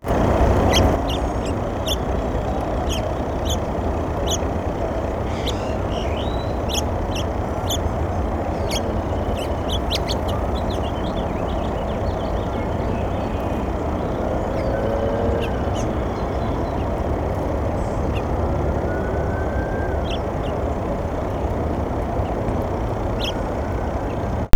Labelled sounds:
House Finch (Haemorhous mexicanus)
- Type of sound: call
- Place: Parque Ecológico de Xochimilco, Mexico
- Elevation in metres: 2200
- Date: 2024-02-10 08:00